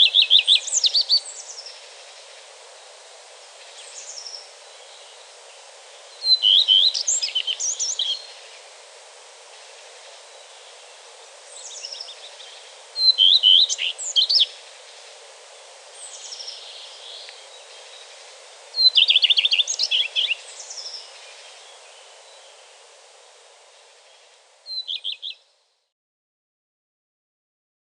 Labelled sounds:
Common Redstart (Phoenicurus phoenicurus)
- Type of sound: song